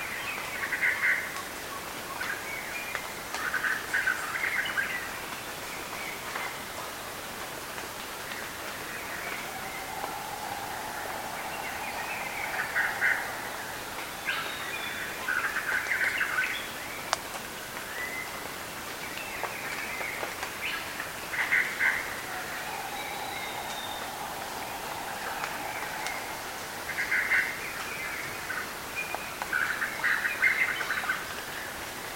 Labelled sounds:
Little Greenbul (Eurillas virens)
- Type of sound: song